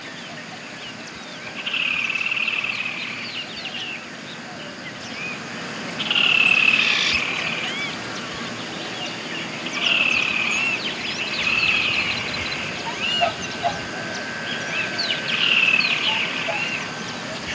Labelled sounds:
Ruddy Crake (Laterallus ruber)
- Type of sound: song
- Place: Manzanillo Airport Marshes, Colima, Mexico
- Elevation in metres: 0
- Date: 2002-03-27 17:30
- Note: ID certainty 100%. (Archiv. tape 143 side A track 13 seq. A)